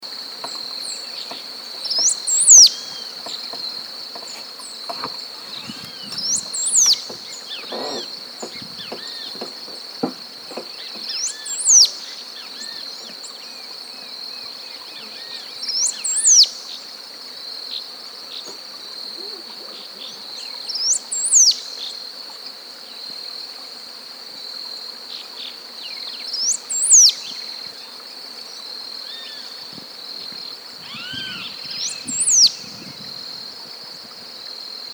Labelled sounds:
Pampa Finch (Embernagra platensis)
- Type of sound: song
- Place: Araponga, Minas Gerais, Brazil
- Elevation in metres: 1107
- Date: 2012-07-22 08:47
- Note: In a marsh close to the "Comunidade do Boné"